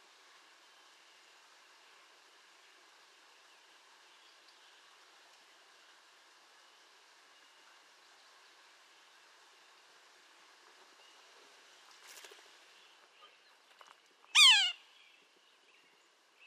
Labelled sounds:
Red-naped Sapsucker (Sphyrapicus nuchalis)
- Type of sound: call